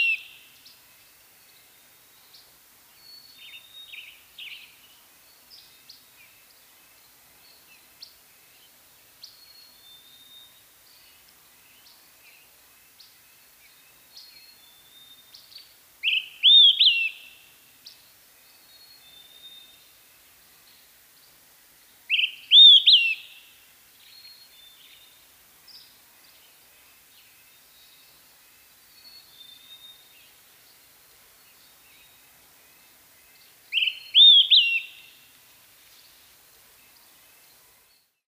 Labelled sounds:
Olive-sided Flycatcher (Contopus cooperi)
- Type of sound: song